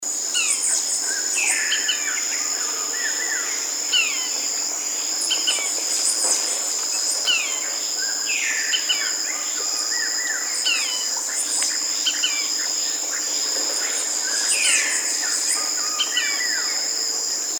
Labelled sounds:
White-lored Spinetail (Synallaxis albilora)
- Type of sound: song
- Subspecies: simoni
- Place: Rio Araguaia. Caseara, Brazil
- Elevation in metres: 170
- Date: 2002-01-26 17:14
- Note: Island in Rio Araguaia. Natural vocalization by bird in flooded bushy vegetation